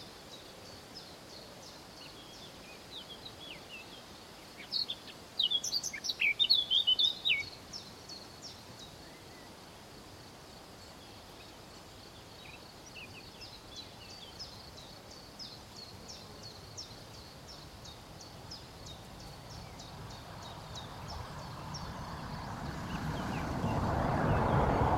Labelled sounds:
Eurasian Blackcap (Sylvia atricapilla)
- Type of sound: song